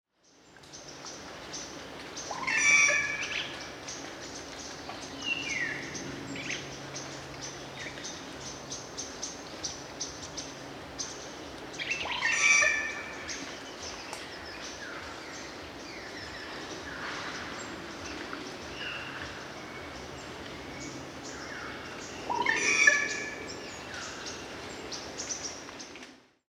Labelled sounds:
Rufous Treepie (Dendrocitta vagabunda)
- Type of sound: song
- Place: Bardiya National Park, Bardiya, Lumbini Province, Nepal
- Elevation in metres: 170
- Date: 2023-02-27 09:30